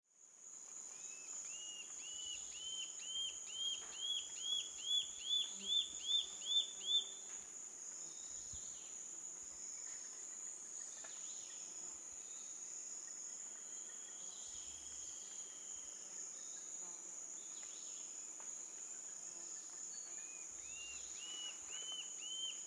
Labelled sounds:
Grey Antwren (Myrmotherula menetriesii)
- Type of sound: song
- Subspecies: cinereiventris
- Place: Mana, Laussat, French Guiana
- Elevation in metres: 25
- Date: 2009-08-26